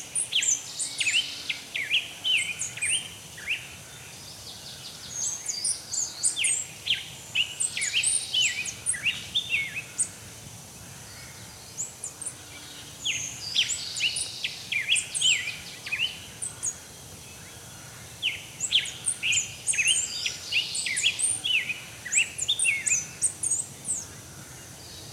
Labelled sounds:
Green-striped Brushfinch (Arremon virenticeps)
- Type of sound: song